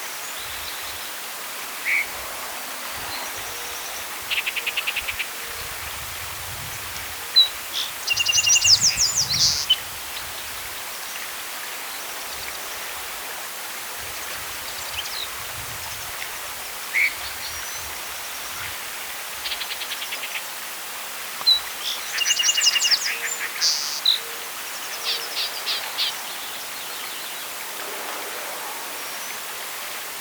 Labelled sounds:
Yellow-breasted Chat (Icteria virens)
- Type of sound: song